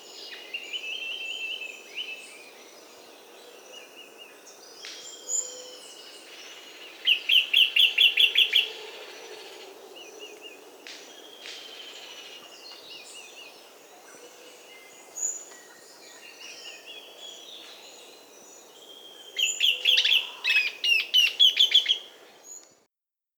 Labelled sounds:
Dusky Antbird (Cercomacroides tyrannina)
- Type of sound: song